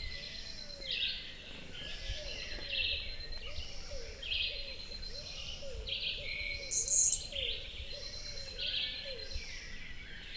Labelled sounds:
Uniform Finch (Haplospiza unicolor)
- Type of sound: song